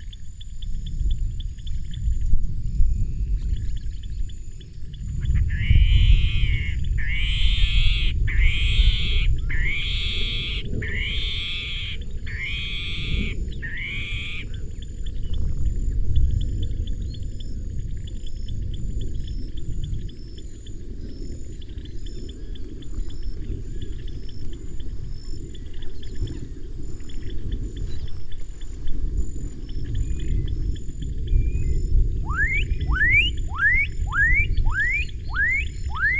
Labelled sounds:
Black-capped Donacobius (Donacobius atricapilla)